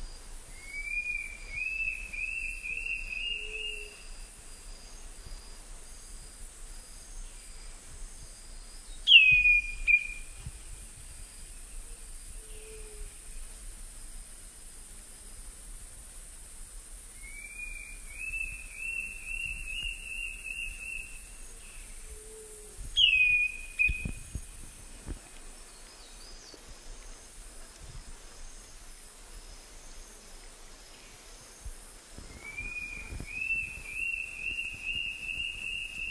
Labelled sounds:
Greenish Schiffornis (Schiffornis virescens)
- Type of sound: song